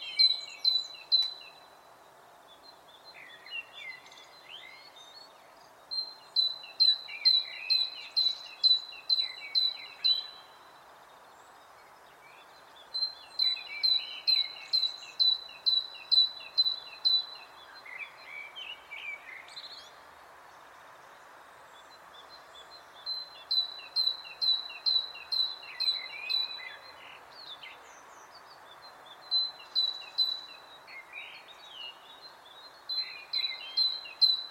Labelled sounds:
Great Tit (Parus major)